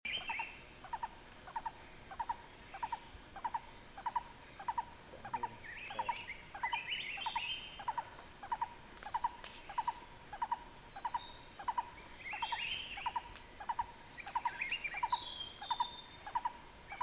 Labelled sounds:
Green-eared Barbet (Psilopogon faiostrictus)
- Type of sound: song
- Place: Sangkrous Preychheu Community Forest, Cambodia
- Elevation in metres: 60
- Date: 2010-11-12 08:10
- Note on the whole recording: [sound file split in two - this is part 1] bird not seen